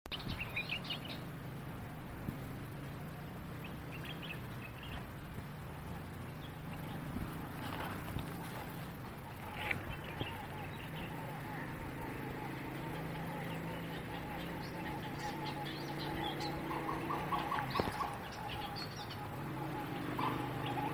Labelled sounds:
Western Olivaceous Warbler (Iduna opaca)
- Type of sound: song
- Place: Kombo North, West Coast Region, Gambia
- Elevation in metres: 30
- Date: 2016-03-13 10:15